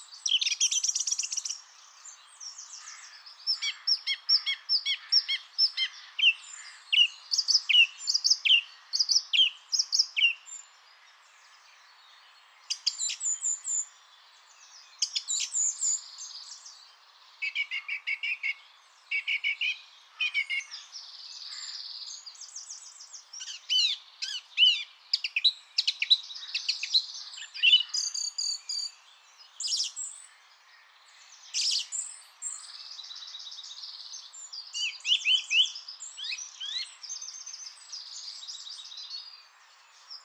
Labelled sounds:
Song Thrush (Turdus philomelos)
- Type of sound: song